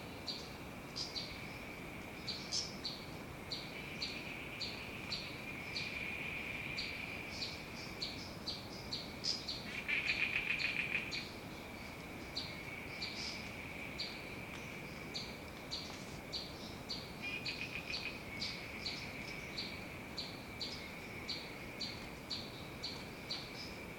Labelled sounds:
Common Bush Tanager (Chlorospingus flavopectus)